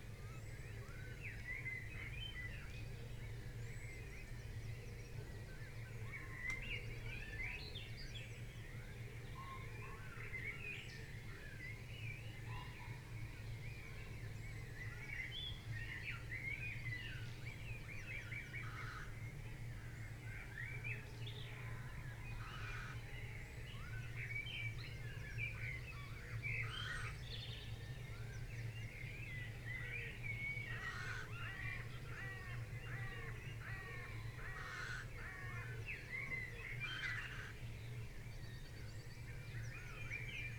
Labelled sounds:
Little Owl (Athene noctua)
- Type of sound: call